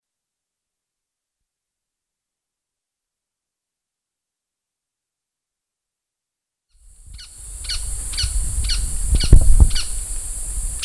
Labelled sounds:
Ochre-bellied Flycatcher (Mionectes oleagineus)
- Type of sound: song
- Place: La Selva Biological Station, Sarapiqui, Heredia, Costa Rica
- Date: 2009-05-24 9:24